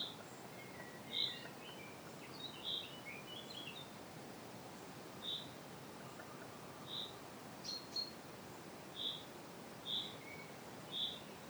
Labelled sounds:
Common Chaffinch (Fringilla coelebs)